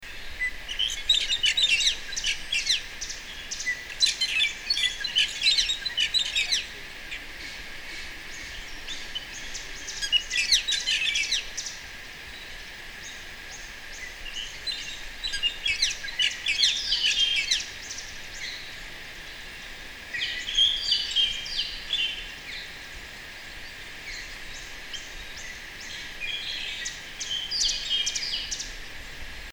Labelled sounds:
Golden-tufted Mountain Grackle (Macroagelaius imthurni)
- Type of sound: song
- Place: Upper escalera, Bolivar, Venezuela
- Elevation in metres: 1300
- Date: 2017-01-30 10:00